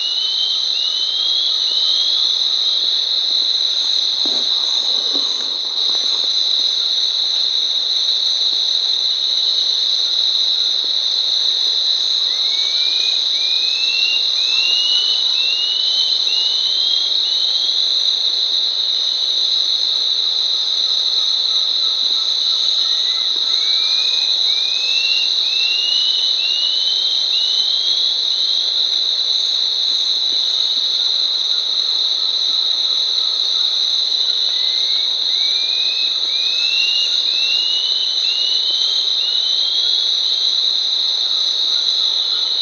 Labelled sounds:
Common Scale-backed Antbird (Willisornis poecilinotus)
- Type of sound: song